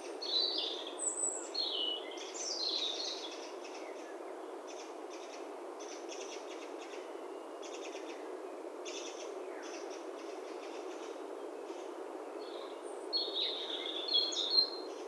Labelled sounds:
European Robin (Erithacus rubecula)
- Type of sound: song